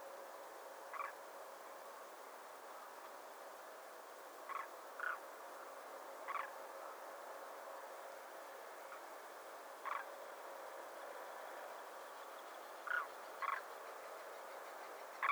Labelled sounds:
Demoiselle Crane (Grus virgo)
- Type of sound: nocturnal flight call